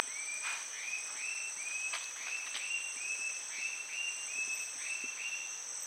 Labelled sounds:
Bronzy Jacamar (Galbula leucogastra)
- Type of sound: song
- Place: Montsinéry, sentier du bagne des Annamites, French Guiana
- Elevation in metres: 20
- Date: 2017-11-03 11:00